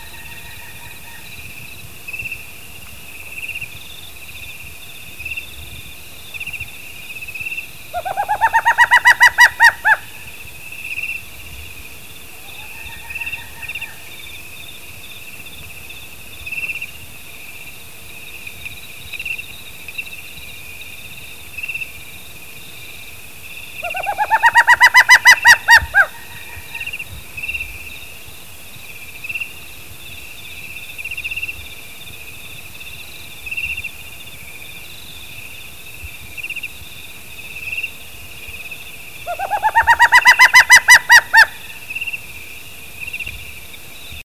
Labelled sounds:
Koepcke's Screech Owl (Megascops koepckeae)
- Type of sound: song